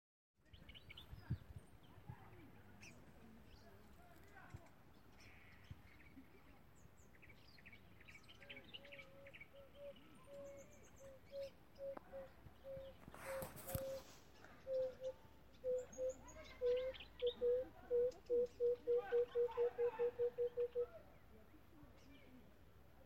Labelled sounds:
Emerald-spotted Wood Dove (Turtur chalcospilos)
- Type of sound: call
- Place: Kiambu County, Kenya
- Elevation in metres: 1700
- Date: 2017-03-26 13:03
- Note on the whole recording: Bird was in the branches of a tree. Though I saw the dove, I was not able to make out the markings to identify if it was an emerald spotted wood dove